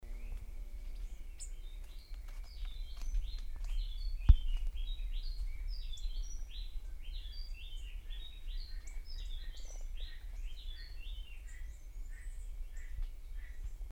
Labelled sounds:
Hermit Wood Wren (Henicorhina anachoreta)
- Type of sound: song
- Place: Cebolletas, Sierra Nevada de Santa Marta, Ciénaga, Magdalena, Colombia
- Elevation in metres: 2621
- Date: 2015-12-14 12:30
- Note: CLICK HERE to see paper giving species status to anachoreta - Hermit Wood-Wren December 2015 expedition to the highlands of the Sierra Nevada de Santa Marta to look for Blue-bearded Helmetcrest (Oxypogon cyanolaemus) My expedition photos clicking HERE Sebastian's expedition photos clicking HERE